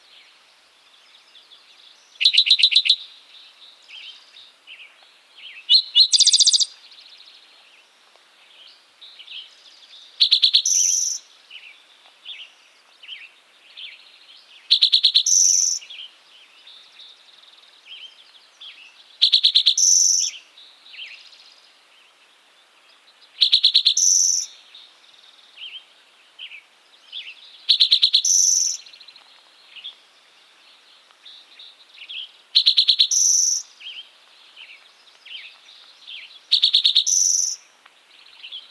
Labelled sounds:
Spotted Towhee (Pipilo maculatus)
- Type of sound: song